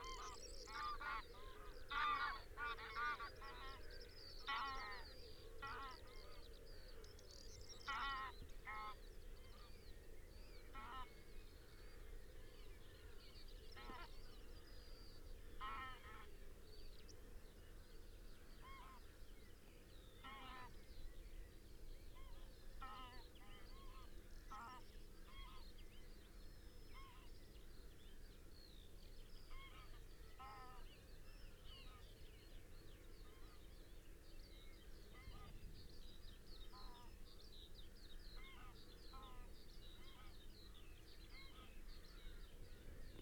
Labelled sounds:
Greylag Goose (Anser anser)